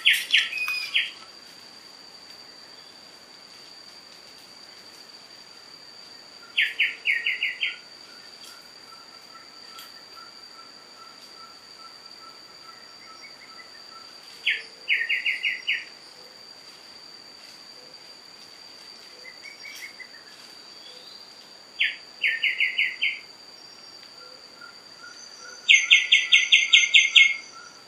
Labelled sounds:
White-winged Becard (Pachyramphus polychopterus)